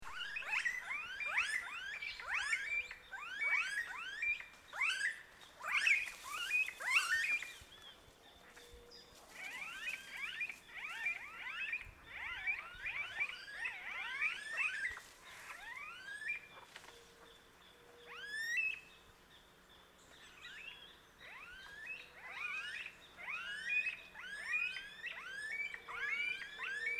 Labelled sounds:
Smooth-billed Ani (Crotophaga ani)
- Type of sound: call
- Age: adult
- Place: Foz do Iguaçu, Foz do Iguaçu, Paraná, Brazil
- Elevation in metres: 180
- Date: 2020-05-24 08:15